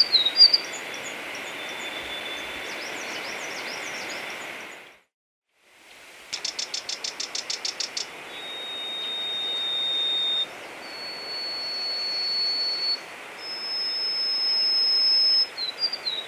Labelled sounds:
Hume's Bush Warbler (Horornis brunnescens)